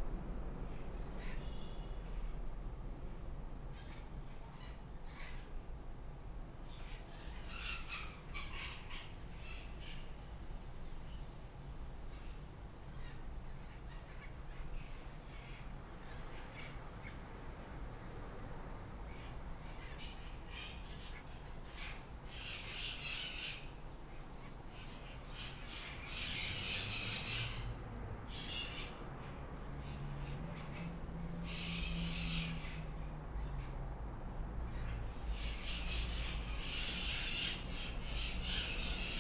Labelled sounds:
Mitred Parakeet (Psittacara mitratus)